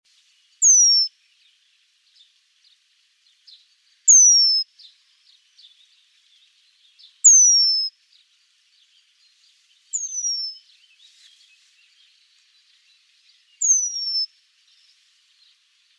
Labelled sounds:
Eurasian Penduline Tit (Remiz pendulinus)
- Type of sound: call
- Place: Esparreguera, riu Llobregat, Catalonia, Spain
- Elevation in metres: 70
- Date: 2013-04-20 09:42
- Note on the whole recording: A bird calling from a nest under construction